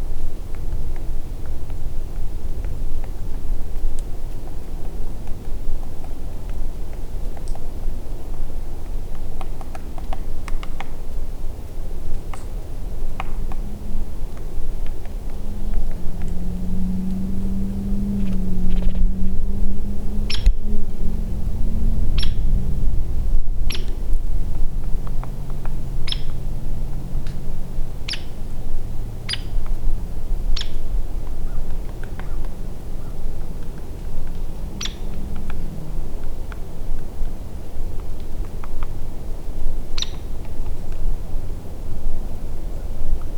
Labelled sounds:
Hairy Woodpecker (Leuconotopicus villosus)
- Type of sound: call